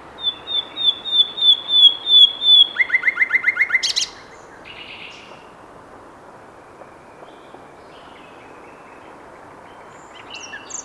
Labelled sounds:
Common Nightingale (Luscinia megarhynchos)
- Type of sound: song